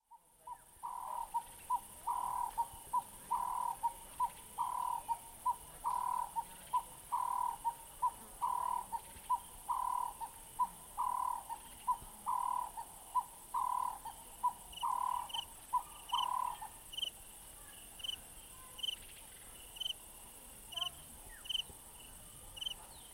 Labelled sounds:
Ring-necked Dove (Streptopelia capicola)
- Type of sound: song
- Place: Kruger Park (near Kruger National Park), Mopani, Limpopo, South Africa
- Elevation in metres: 300
- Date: 2017-04-02 17:00
- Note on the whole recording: Calling from tall tree in camp